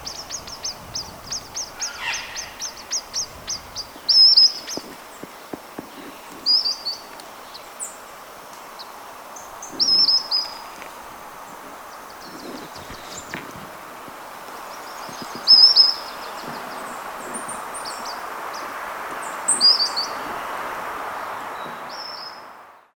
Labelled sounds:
Cuban Pewee (Contopus caribaeus)
- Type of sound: call